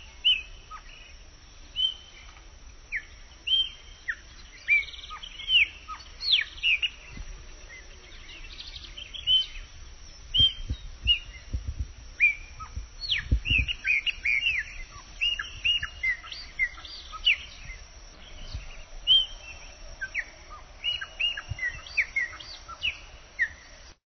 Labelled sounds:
Chopi Blackbird (Gnorimopsar chopi)